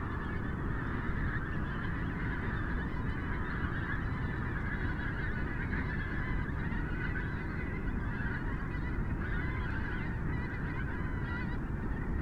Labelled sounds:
Pink-footed Goose (Anser brachyrhynchus)